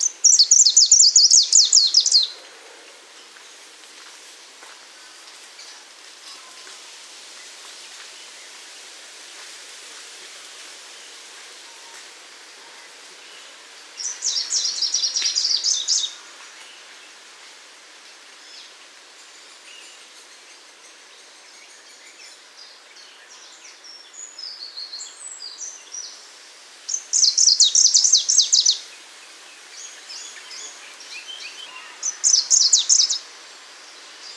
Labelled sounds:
Greenish Warbler (Phylloscopus trochiloides)
- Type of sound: song